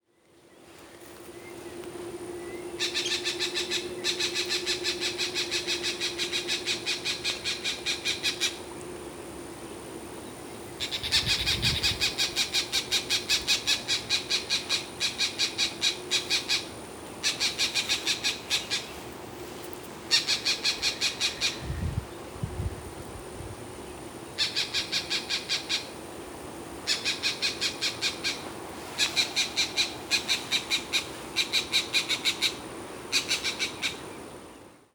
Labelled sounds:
Green Jay (Cyanocorax luxuosus)
- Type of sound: call
- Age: adult
- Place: Santa Ana National Wildlife Refuge, Texas, United States
- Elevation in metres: 30
- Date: 2022-02-23 7:46
- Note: natural vocialization